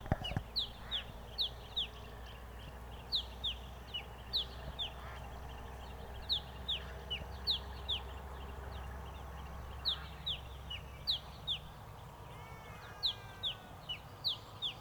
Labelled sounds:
Scarlet-chested Sunbird (Chalcomitra senegalensis)
- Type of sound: song
- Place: Kingolwira, Morogoro, Tanzania
- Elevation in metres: 500
- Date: 2012-07-15 06:40